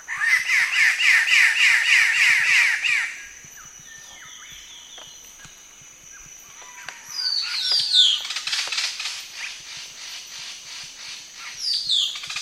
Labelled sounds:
Standardwing (Semioptera wallacii)